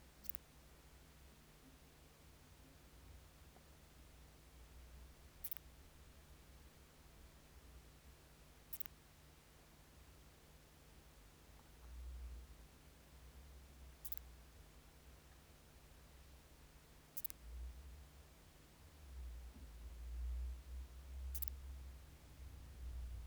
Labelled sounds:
Calabrian Speckled Bush-cricket (Leptophyes calabra)
- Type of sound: calling song
- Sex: male
- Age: adult
- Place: (Calabria) Mte. Tiriolo, above Tiriolo, 854m, 19VI2010, loc1, Italy
- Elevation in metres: 854
- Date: 2010-07-23
- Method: studio recording
- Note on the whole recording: Specimen 2